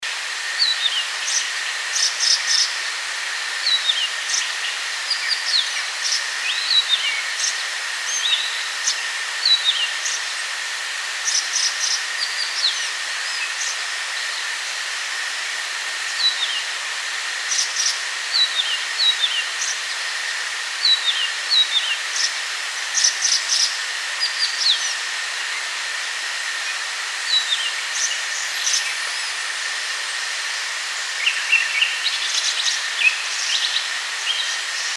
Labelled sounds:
Streaked Bulbul (Ixos malaccensis)
- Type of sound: song
- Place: Kubah National Park, nr Park HQ, Sarawak, Malaysia
- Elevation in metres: 180
- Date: 2014-02-19 16:47